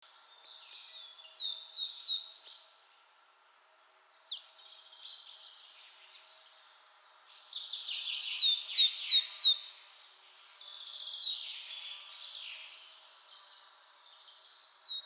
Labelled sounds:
Willow Tit (Poecile montanus)
- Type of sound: song
- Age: adult
- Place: Wald b. Hofstetten, Landsberg am Lech (near Pürgen), Oberbayern, Bayern, Germany
- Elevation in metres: 650
- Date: 2020-03-20 12:03
- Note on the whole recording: Transposition in 8:44. Sings alternating with Periparus alter